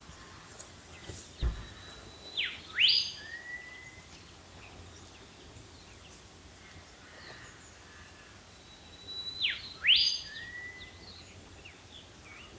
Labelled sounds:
Olive Whistler (Pachycephala olivacea)
- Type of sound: call
- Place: Tugrah, Devonport City Council, Tasmania, Australia
- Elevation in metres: 60
- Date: 2017-03-23 09:50